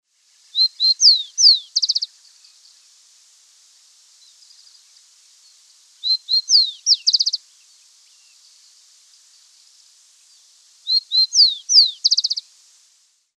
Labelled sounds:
Rufous-collared Sparrow (Zonotrichia capensis)
- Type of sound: song
- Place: PN Lago Puelo, Chubut, Argentina